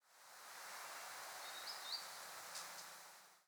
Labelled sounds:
Green Sandpiper (Tringa ochropus)
- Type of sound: nocturnal flight call
- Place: Baix Ebre (near L'Ametlla de Mar), Tarragona, Catalunya, Spain
- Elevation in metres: 20
- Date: 2023-03-12 01:30